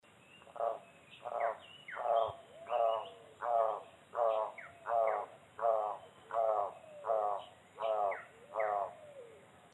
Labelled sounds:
Spot-billed Toucanet (Selenidera maculirostris)
- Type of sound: song
- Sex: male
- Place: Rio Preto, Itanhaém, São Paulo, Brazil
- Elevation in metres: 20
- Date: 2016-12-19 09:30